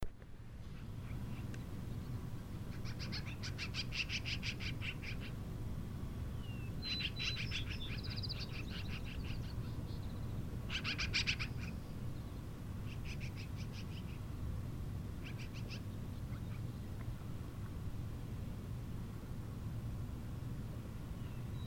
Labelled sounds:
Black-billed Magpie (Pica hudsonia)
- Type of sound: call
- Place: Kevin Rim, Toole County, Montana, United States
- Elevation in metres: 1200
- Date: 2015-07-14 09:07